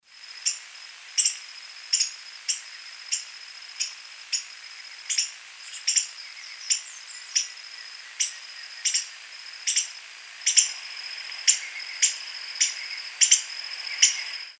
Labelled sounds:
Rufous-breasted Leaftosser (Sclerurus scansor)
- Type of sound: song
- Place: Tapyta-Rio Tebicuary, Caazapa, Paraguay
- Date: 2001-08-02